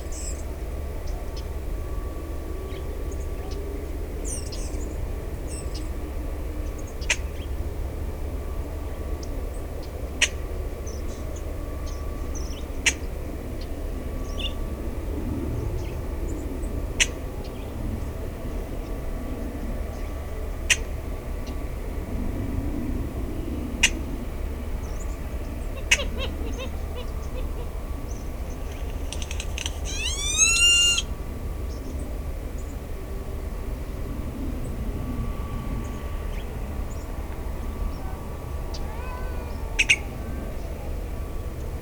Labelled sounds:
Great-tailed Grackle (Quiscalus mexicanus)